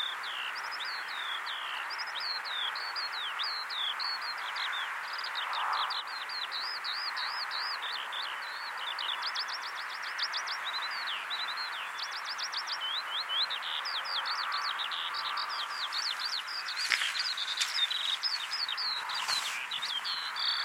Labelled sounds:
Eurasian Skylark (Alauda arvensis)
- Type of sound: song